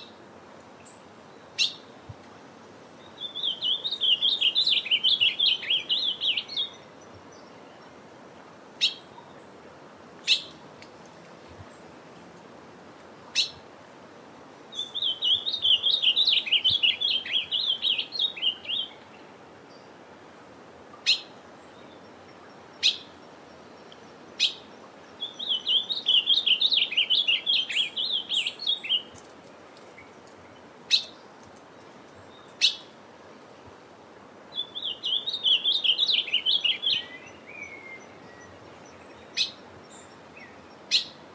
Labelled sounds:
Ultramarine Grosbeak (Cyanoloxia brissonii)